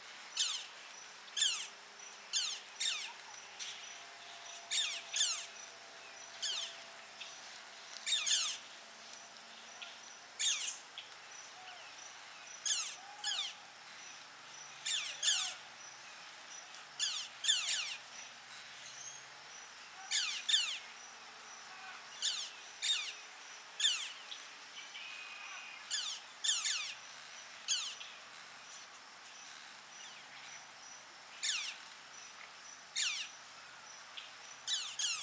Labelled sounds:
Northern Flicker (Colaptes auratus)
- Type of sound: begging call, call
- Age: juvenile
- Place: Loveland, Larimer County, Colorado, United States
- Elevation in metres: 1500
- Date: 2016-06-19 16:30
- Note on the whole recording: Four nestlings perched in a tree cavity (very cute!) in a dying plains cottonwood tree at the edge of Boyd Lake